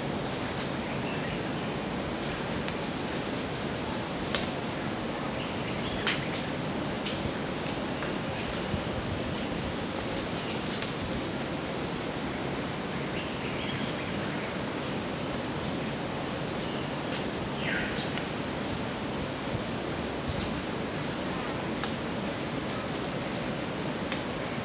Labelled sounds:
Common Emerald Dove (Chalcophaps indica)
- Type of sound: song